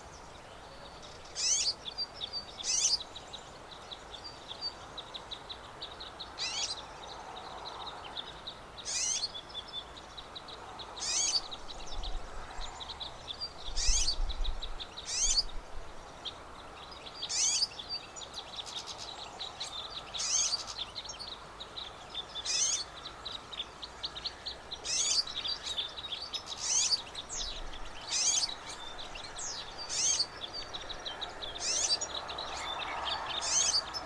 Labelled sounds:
European Serin (Serinus serinus)
- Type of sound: call